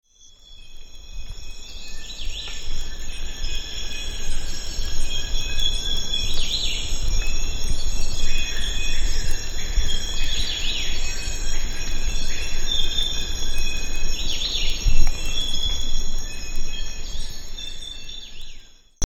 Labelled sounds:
Buff-cheeked Greenlet (Pachysylvia muscicapina)
- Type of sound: call
- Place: Presidente Figueiredo, Amazonas, Brazil
- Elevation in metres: 50
- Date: 2010-07-25 06:00